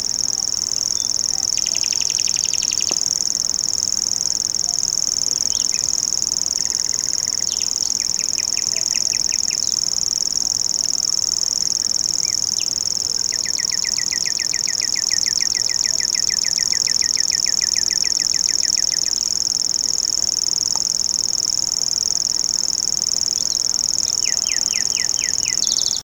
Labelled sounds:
Common Grasshopper Warbler (Locustella naevia)
- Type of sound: song